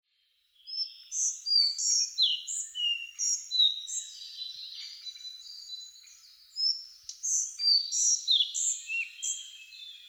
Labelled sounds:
Collared Flycatcher (Ficedula albicollis)
- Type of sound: song
- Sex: male
- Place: Sommeilles, Meuse, Alsace-Champagne-Ardenne-Lorraine, France
- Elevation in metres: 170
- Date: 2016-05-16 07:30
- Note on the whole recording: Male singing/calling from high up in canopy. Low-cut filter and slight noise reduction. Same bird as XC318876